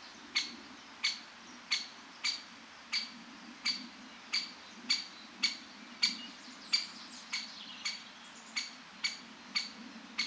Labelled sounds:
Great Spotted Woodpecker (Dendrocopos major)
- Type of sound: call